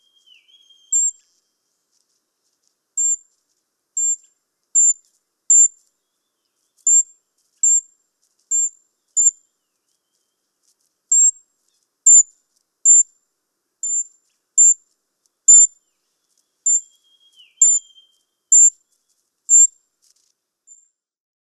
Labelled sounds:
Bar-tailed Treecreeper (Certhia himalayana)
- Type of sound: call